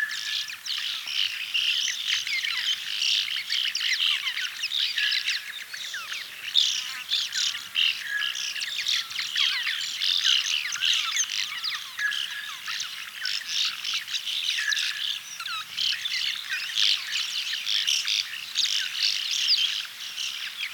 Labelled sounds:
Fairy Martin (Petrochelidon ariel)